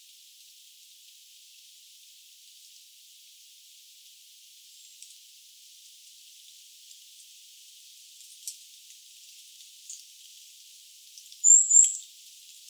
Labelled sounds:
Goldcrest (Regulus regulus)
- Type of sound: call